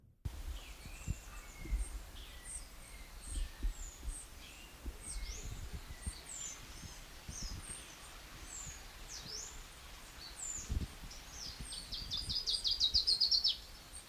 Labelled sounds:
Black-crested Warbler (Myiothlypis nigrocristata)
- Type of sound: song
- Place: Cundinamarca, Subachoque, Finca El Cerro, vereda El Tobal, Colombia
- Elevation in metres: 2900
- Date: 2000-01-08 8:30